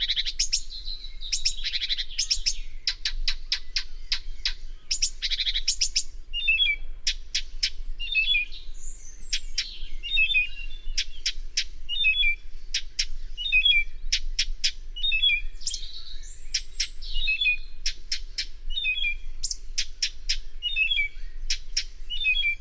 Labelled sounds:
Blyth's Reed Warbler (Acrocephalus dumetorum)
- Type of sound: song